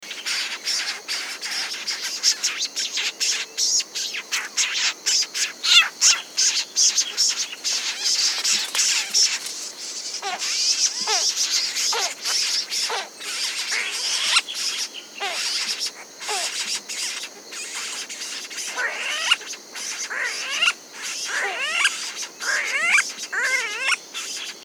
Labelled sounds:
Smooth-billed Ani (Crotophaga ani)
- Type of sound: begging call
- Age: juvenile
- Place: Passo do Lontra, Pantanal de Miranda, MS, Brazil
- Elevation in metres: 90
- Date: 2014-08-20 17:30